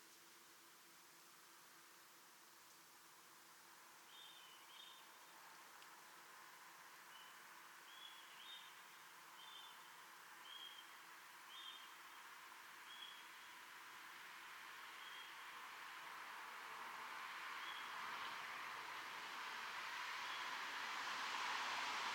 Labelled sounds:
Eurasian Stone-curlew (Burhinus oedicnemus)
- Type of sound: nocturnal flight call
- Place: Sandwich, Kent, England, United Kingdom
- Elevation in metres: 0
- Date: 2019-03-31 00:37